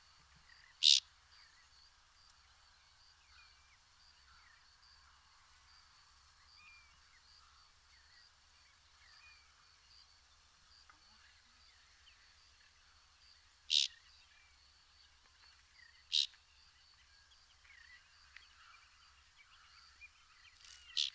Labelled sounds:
Dickcissel (Spiza americana)
- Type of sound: call
- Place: Topolobampo, Ahome, Sinaloa, Mexico
- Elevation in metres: 0
- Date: 2019-09-18 07:00